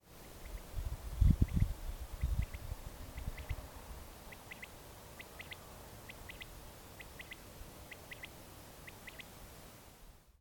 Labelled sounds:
Common Quail (Coturnix coturnix)
- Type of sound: song
- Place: Koroinen, Turku, Southwest Finland, Finland
- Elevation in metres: 10
- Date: 2021-07-01 00:00
- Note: Recorded using Auiomoth